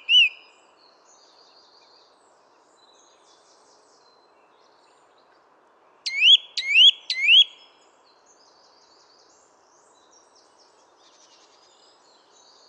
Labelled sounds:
Song Thrush (Turdus philomelos)
- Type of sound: song